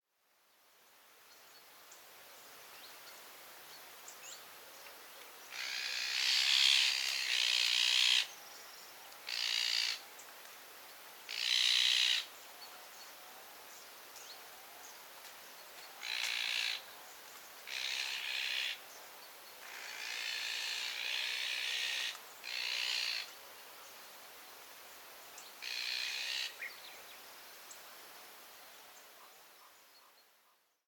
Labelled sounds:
Iberian Magpie (Cyanopica cooki)
- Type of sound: call
- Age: adult
- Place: Valle del Guadiato (near Villaviciosa de Córdoba), Córdoba, Andalucía, Spain
- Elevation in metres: 320
- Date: 2023-11-21
- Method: in the hand